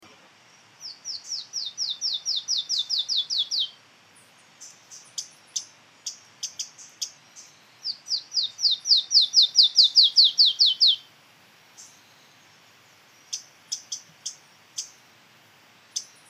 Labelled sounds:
Cuzco Warbler (Myiothlypis chrysogaster)
- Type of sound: call, song
- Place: Entraz Trail, Villa Rica, Pasco, Peru
- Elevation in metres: 1450
- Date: 2009-11-22 17:30